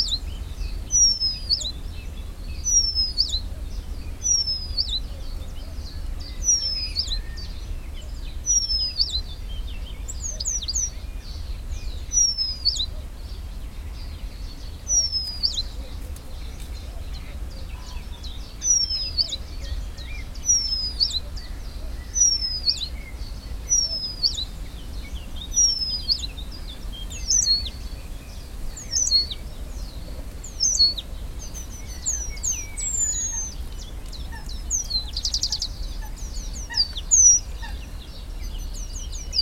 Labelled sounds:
Eurasian Penduline Tit (Remiz pendulinus)